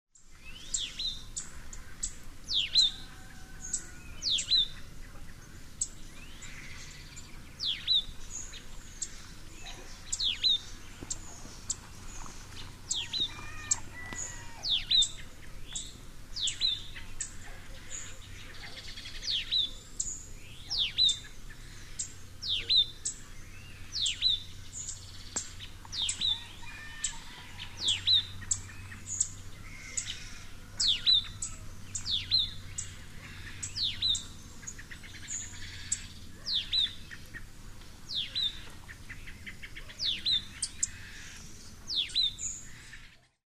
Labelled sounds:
Hutton's Vireo (Vireo huttoni)
- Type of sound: song
- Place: Unión Reforma, San Marcos, Guatemala
- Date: 2024-02-15 06:00